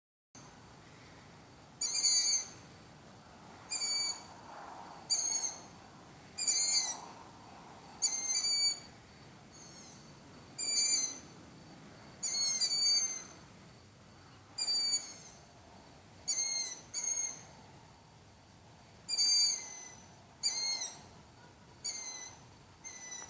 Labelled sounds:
Long-eared Owl (Asio otus)
- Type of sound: begging call
- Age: juvenile
- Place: Ezor Lod (near Petahia), Ramla, Center District, Israel
- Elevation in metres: 110
- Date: 2015-04-04 01:00
- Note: Three chicks begging